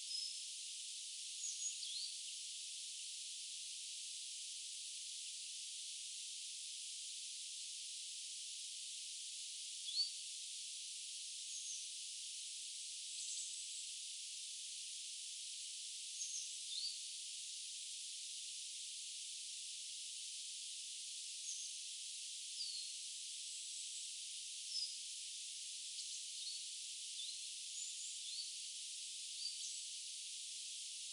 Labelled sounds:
Coal Tit (Periparus ater)
- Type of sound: call